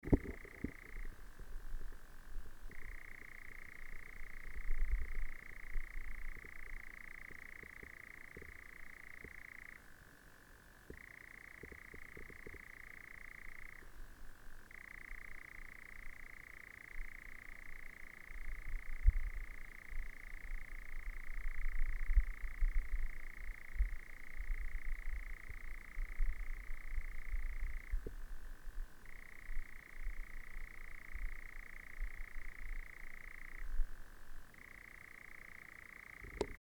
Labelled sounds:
European Nightjar (Caprimulgus europaeus)
- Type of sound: song
- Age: adult
- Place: Uppsala, Uppsala län, Sweden
- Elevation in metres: 20
- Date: 2020-06-22 00:00